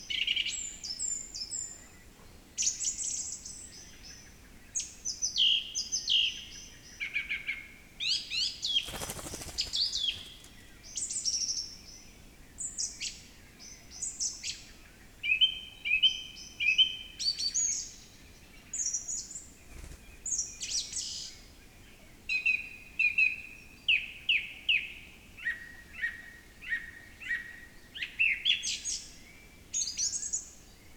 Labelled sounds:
Song Thrush (Turdus philomelos)
- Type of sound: song